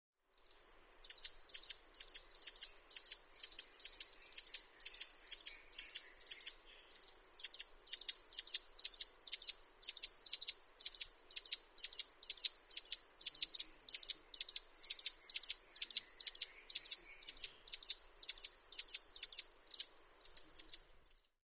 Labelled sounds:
Black-faced Rufous Warbler (Bathmocercus rufus)
- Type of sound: call
- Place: Buhoma, Bwindi Impenetrable Forest, Uganda
- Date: 2022-06-25 11:00